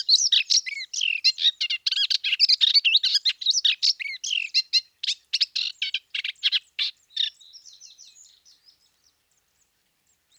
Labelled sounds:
Moustached Warbler (Acrocephalus melanopogon)
- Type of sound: song